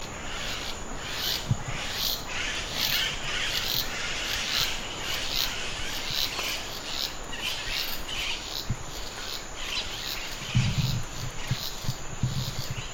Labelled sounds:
Bronze-winged Parrot (Pionus chalcopterus)
- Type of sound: call
- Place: Reserva Buenaventura (western access track), Piñas, El Oro, Ecuador
- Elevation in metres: 420
- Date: 2020-02-10 14:31